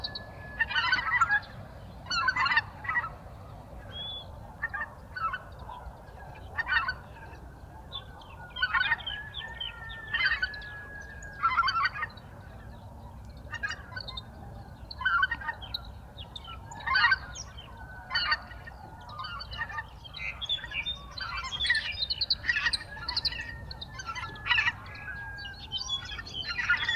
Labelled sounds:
Greater White-fronted Goose (Anser albifrons)
- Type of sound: call
- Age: adult
- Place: Wuxing Farm, Nanchang, Jiangxi, China
- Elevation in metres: 20
- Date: 2023-12-14 08:51